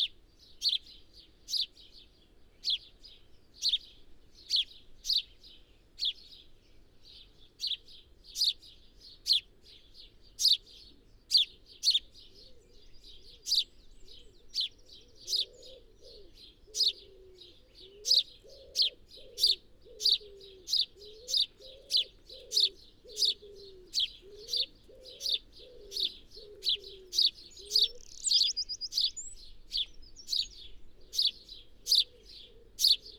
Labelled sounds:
House Sparrow (Passer domesticus)
- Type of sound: song